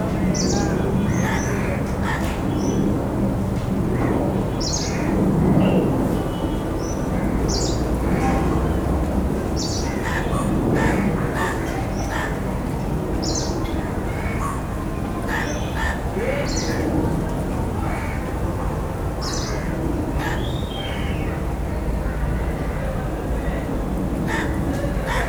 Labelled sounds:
Green Warbler (Phylloscopus nitidus)
- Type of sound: call